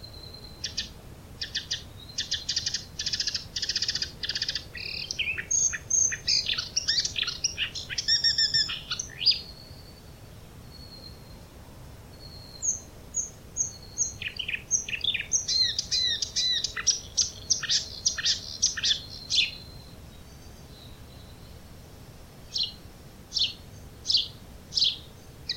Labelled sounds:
Marsh Warbler (Acrocephalus palustris)
- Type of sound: song